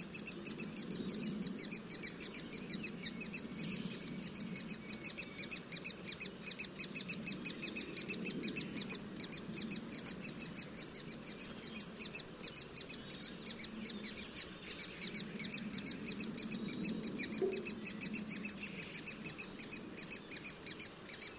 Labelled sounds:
Great Spotted Woodpecker (Dendrocopos major)
- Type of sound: begging call